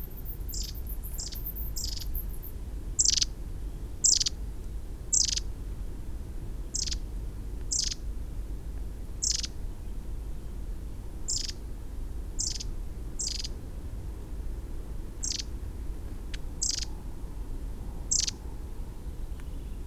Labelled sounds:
Long-tailed Tit (Aegithalos caudatus)
- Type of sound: call